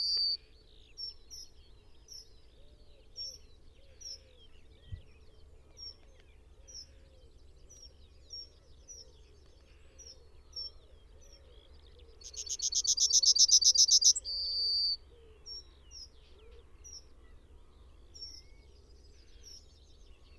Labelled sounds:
Yellowhammer (Emberiza citrinella)
- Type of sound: song